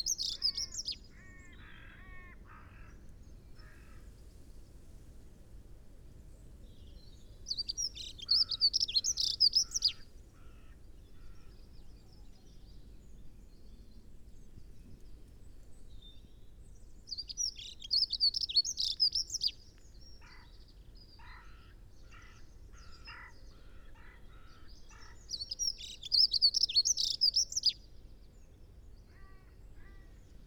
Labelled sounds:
Dunnock (Prunella modularis)
- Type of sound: song